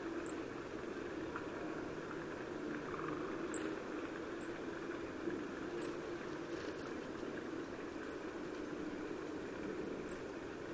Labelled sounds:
Goldcrest (Regulus regulus)
- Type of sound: call